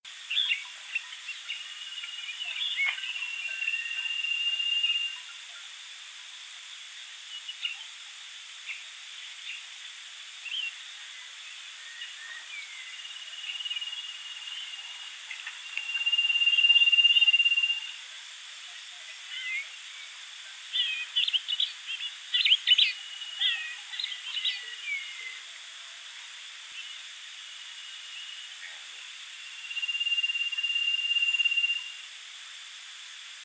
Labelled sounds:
Trilling Cisticola (Cisticola woosnami)
- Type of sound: song
- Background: Macronyx croceus (?)
- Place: Viwengi, Iringa Rural, Iringa Region, Tanzania
- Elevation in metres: 1700
- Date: 2019-01-02 12:00
- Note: Zoom H5 and EM-172 stereo